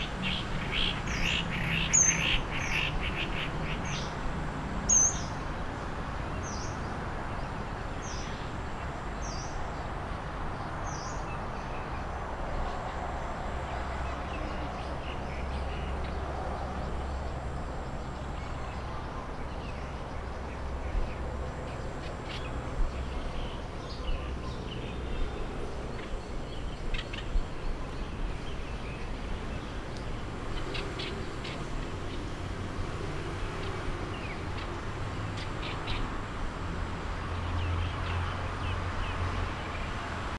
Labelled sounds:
Ayeyarwady Bulbul (Pycnonotus blanfordi)
- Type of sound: call